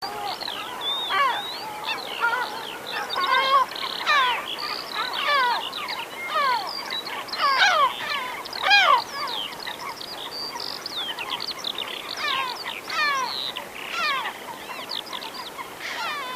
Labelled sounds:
Armenian Gull (Larus armenicus)
- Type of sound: alarm call, flight call
- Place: Madatapa Lake, Georgia
- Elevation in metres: 2100
- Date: 2013-05-14 05:30